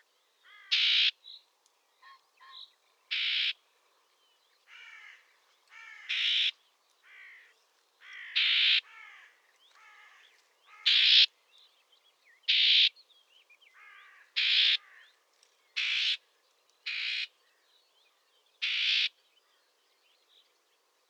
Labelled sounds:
Common Whitethroat (Curruca communis)